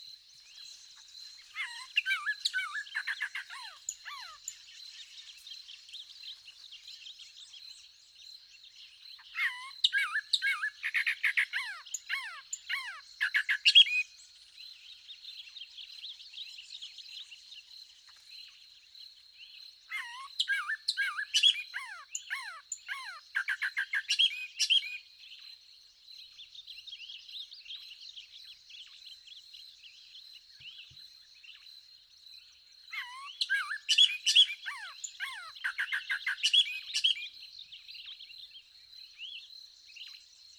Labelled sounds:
Blue Mockingbird (Melanotis caerulescens)